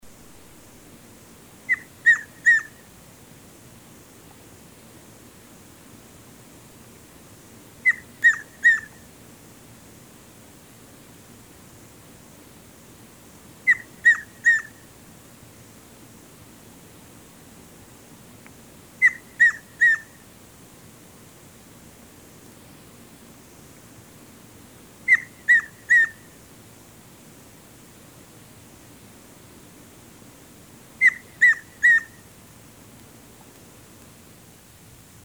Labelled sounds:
Tawny Antpitta (Grallaria quitensis)
- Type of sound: song
- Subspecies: quitensis
- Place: Carchi: Páramo El Angel, Ecuador
- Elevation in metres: 3700
- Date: 1984-03-24